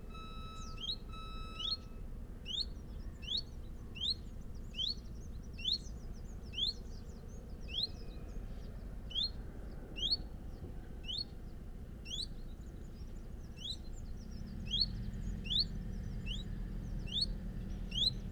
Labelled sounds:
Common Chiffchaff (Phylloscopus collybita)
- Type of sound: call